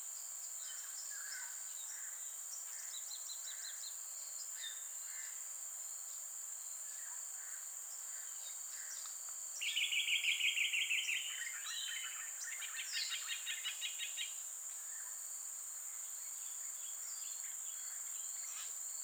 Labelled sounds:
Pied Triller (Lalage nigra)
- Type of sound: song